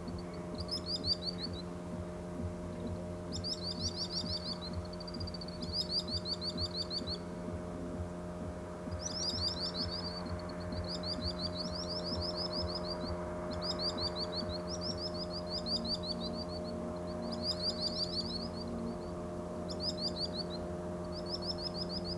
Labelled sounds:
Common Sandpiper (Actitis hypoleucos)
- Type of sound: call